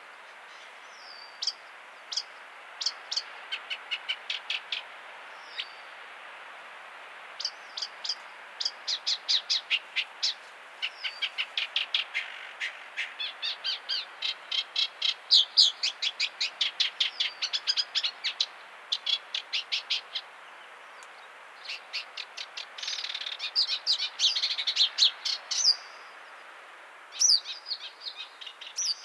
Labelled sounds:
Icterine Warbler (Hippolais icterina)
- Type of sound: song